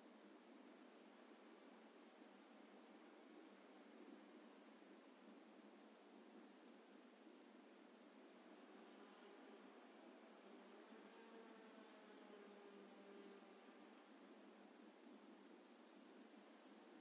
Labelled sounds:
Goldcrest (Regulus regulus)
- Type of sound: call